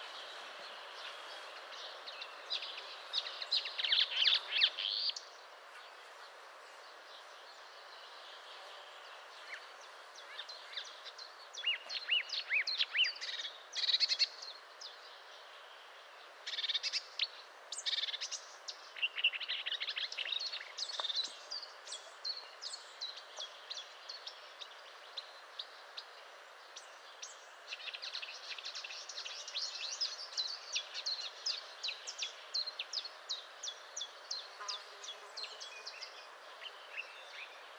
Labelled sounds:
Marsh Warbler (Acrocephalus palustris)
- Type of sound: song